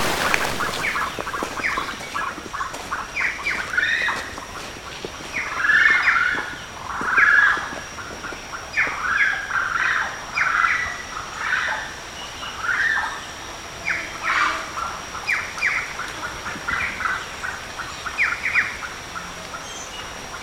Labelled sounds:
Band-tailed Guan (Penelope argyrotis)
- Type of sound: call
- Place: near La Minca below RNA El Dorado, Sierra de Santa Marta, Magdalena, Colombia
- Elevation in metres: 800
- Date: 2016-04-03 09:00